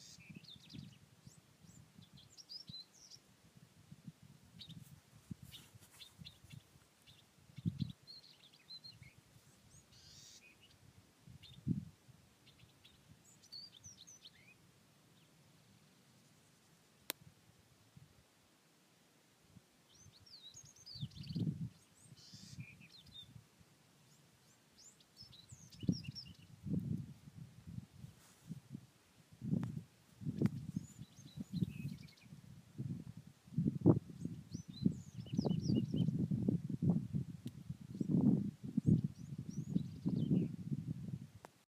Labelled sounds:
Bewick's Wren (Thryomanes bewickii)
- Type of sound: song